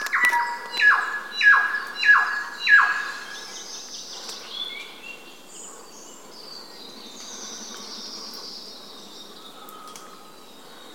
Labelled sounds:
New Zealand Bellbird (Anthornis melanura)
- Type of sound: song
- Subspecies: melanura
- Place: Waipapa Ecological Area, Pureora Forest, North Island, New Zealand
- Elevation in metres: 300
- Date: 2018-11-27 10:00
- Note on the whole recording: Closed-canopy forest; several different individuals